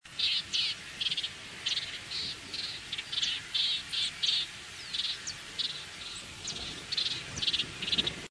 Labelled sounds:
Brown-and-yellow Marshbird (Pseudoleistes virescens)
- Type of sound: begging call
- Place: Departamento de Río Negro, Uruguay
- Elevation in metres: 30
- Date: 2003-11-01 18:30